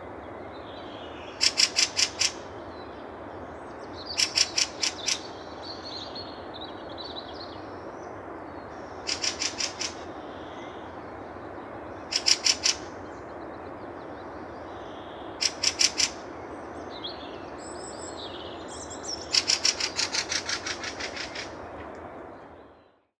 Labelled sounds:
Fieldfare (Turdus pilaris)
- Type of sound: call